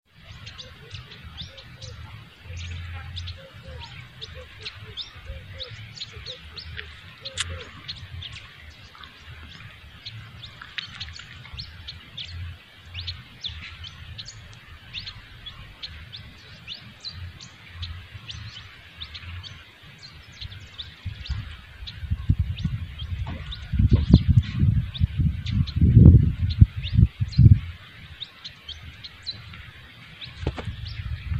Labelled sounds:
Pin-tailed Whydah (Vidua macroura)
- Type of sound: call
- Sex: male
- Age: adult
- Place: Mandegee farm, oloitoktok, Kenya
- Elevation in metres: 1500
- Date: 2021-03-09 15:49
- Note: a male displaying to two females